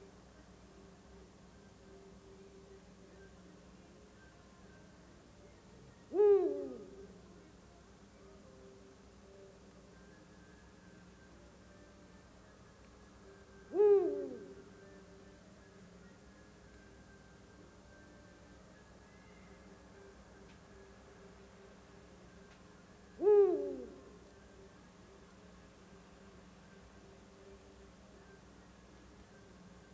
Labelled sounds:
Eurasian Eagle-Owl (Bubo bubo)
- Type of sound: song